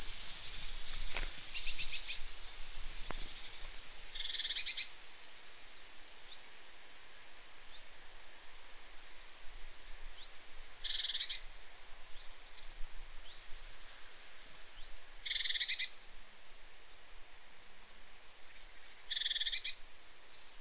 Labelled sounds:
Great Tit (Parus major)
- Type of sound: call
- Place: Miszkowice (near Bukówka), Kamienna Góra County, Lower Silesian Voivodeship, Poland
- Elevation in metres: 550
- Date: 2020-10-09 07:25